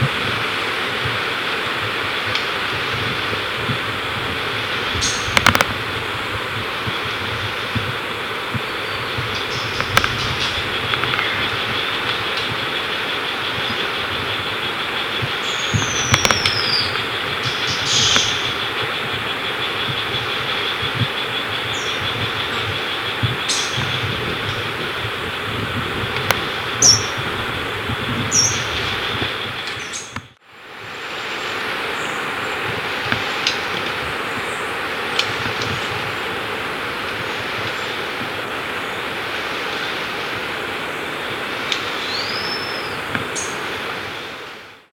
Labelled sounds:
Red-capped Manakin (Ceratopipra mentalis)
- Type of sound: call
- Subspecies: minor
- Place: Esmeraldas: Mache-Chindul Hills: Estación Biológica Jatun Sacha Bilsa, Ecuador
- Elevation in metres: 600
- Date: 1997-02-10 15:00